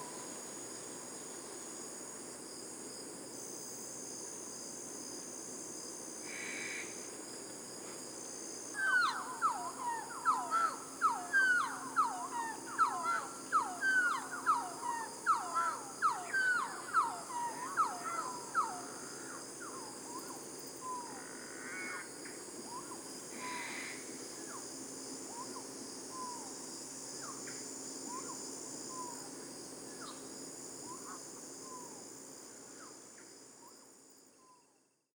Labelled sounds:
New Guinea Friarbird (Philemon novaeguineae)
- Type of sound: song